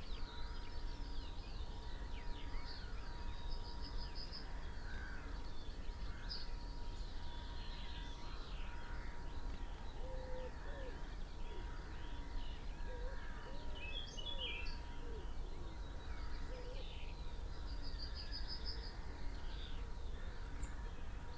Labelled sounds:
Carrion Crow (Corvus corone)